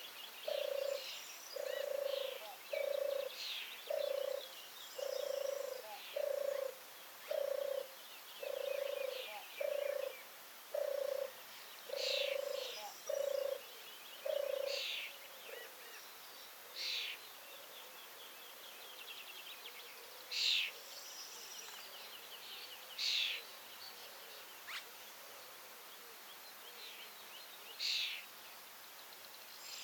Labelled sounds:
European Turtle Dove (Streptopelia turtur)
- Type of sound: song